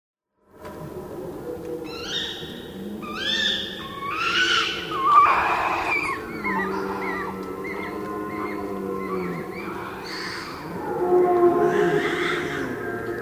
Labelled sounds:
Tawny Owl (Strix aluco)
- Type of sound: alarm call, flight call
- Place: Poland
- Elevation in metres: 110
- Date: 2020-09-20 12:00
- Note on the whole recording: Rutting season of Red Deer in the background